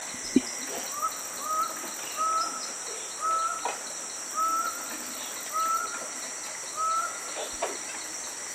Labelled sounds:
Laughing Falcon (Herpetotheres cachinnans)
- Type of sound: call
- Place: Roura, Beauséjour, French Guiana
- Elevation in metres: 110
- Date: 2019-02-10 06:00